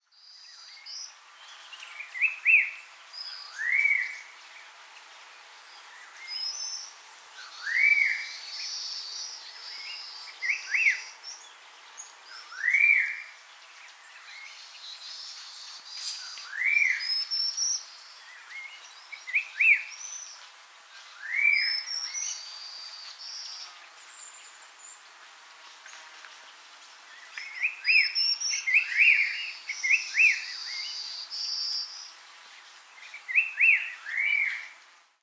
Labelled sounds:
Assam Laughingthrush (Trochalopteron chrysopterum)
- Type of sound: song
- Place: Mount Victoria, Myanmar
- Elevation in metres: 2800
- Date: 2012-12-10 10:30